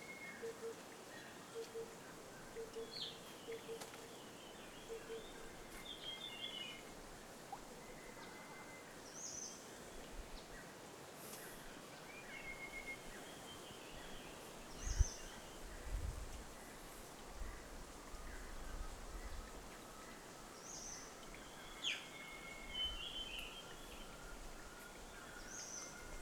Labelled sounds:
Grey-chinned Minivet (Pericrocotus solaris)
- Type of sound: call